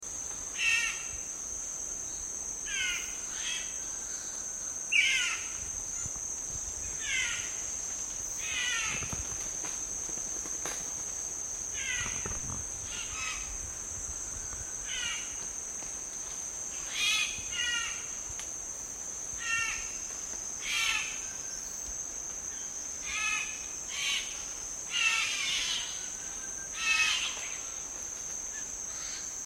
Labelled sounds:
Black-chested Jay (Cyanocorax affinis)
- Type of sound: alarm call
- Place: Cana, Darien Province, Panama
- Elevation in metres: 500
- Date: 2009-06-29 13:00
- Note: Calls of an excited and territorial flock